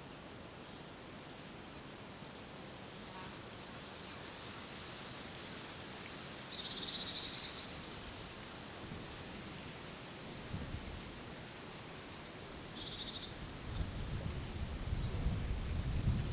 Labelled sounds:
Grey Wagtail (Motacilla cinerea)
- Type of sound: call